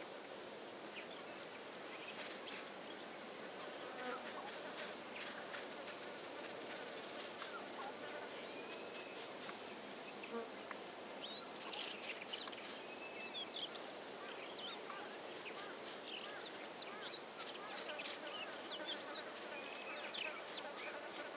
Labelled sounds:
Fire-fronted Bishop (Euplectes diadematus)
- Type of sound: song